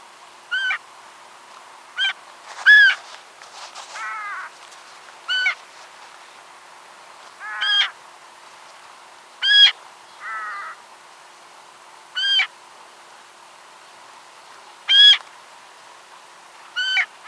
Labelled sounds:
Variable Antshrike (Thamnophilus caerulescens)
- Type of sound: begging call, call
- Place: Guacuri, Itupeva, São Paulo, Brazil
- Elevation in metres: 800
- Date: 2020-02-18 8:00
- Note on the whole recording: DCB 796-3, recently fladged juvenile near the nest